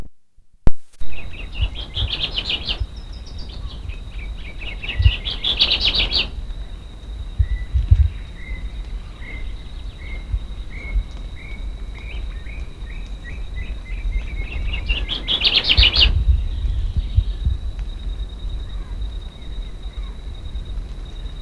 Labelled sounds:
Two-banded Warbler (Myiothlypis bivittata)
- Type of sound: song
- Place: Samaipata (1500 m asl), Bolivia
- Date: 2001-11-17